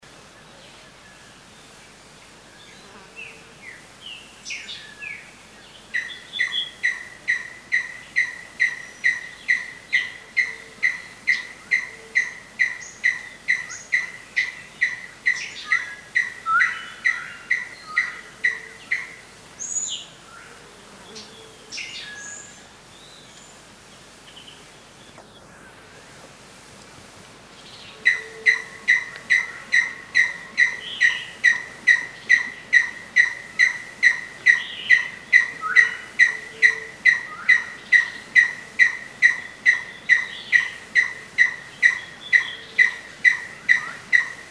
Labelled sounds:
Rufous-necked Wood Rail (Aramides axillaris)
- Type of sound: song
- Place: Loja: 'Reserva Jorupe' ca. 4 km E Macará, Ecuador
- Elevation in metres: 750
- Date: 2005-03-01 12:00